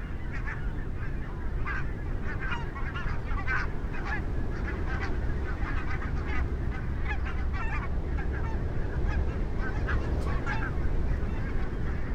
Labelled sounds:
Barnacle Goose (Branta leucopsis)